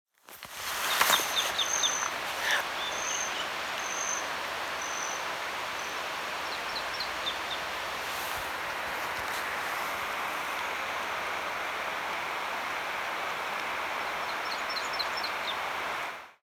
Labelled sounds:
Red Crossbill (Loxia curvirostra)
- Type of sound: song
- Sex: male
- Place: Allenspark, Boulder County, Colorado, United States
- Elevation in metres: 2600
- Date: 2019-07-03 16:02
- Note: natural vocalization of male on a dirt road singing